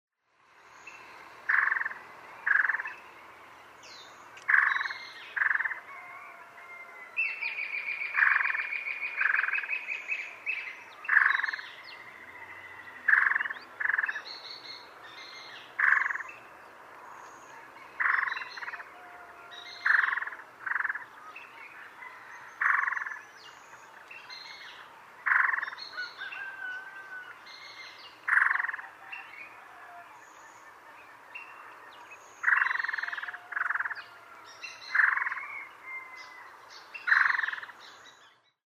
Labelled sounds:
Black-backed Antshrike (Thamnophilus melanonotus)